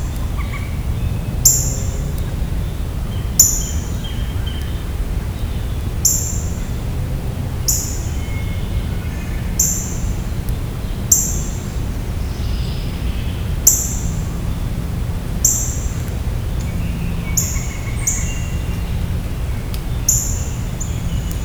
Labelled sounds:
Northern Cardinal (Cardinalis cardinalis)
- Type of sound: call